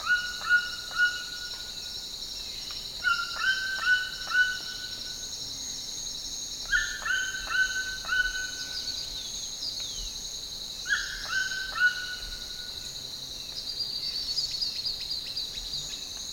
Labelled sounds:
White-throated Toucan (Ramphastos tucanus)
- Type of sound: song